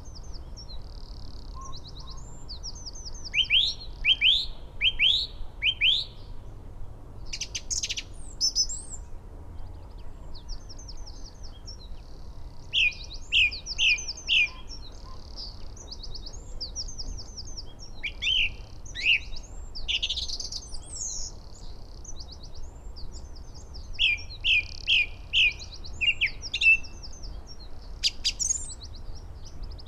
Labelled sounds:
Song Thrush (Turdus philomelos)
- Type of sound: song